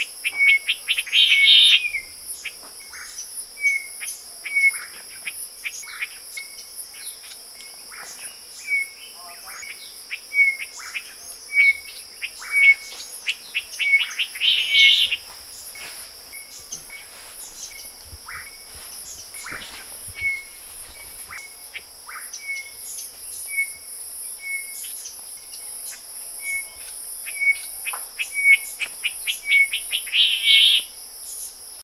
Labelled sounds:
Banded Wattle-eye (Platysteira laticincta)
- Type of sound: song